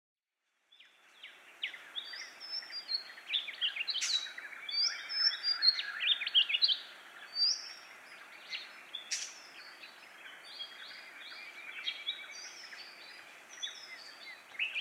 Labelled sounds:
Chestnut-rumped Heathwren (Hylacola pyrrhopygia)
- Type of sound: song
- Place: Kings Plains National Park, New South Wales, Australia
- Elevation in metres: 850
- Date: 2013-07-07 08:00